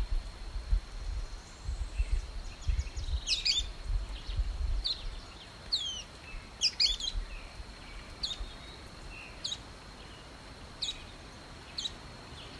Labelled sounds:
Sooty-fronted Spinetail (Synallaxis frontalis)
- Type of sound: song